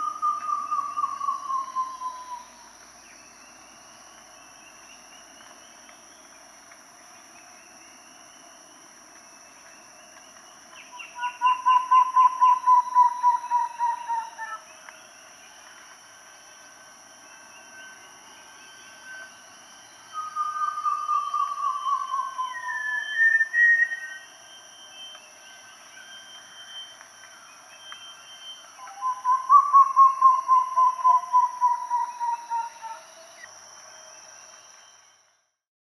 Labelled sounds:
Diard's Trogon (Harpactes diardii)
- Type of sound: song